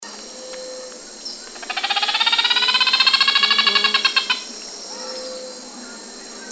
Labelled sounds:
Peruvian Recurvebill (Syndactyla ucayalae)
- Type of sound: canto
- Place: FLONA de Carajás, Parauapebas-PA, Pará, Brazil
- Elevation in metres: 400
- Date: 2014-07-19 08:35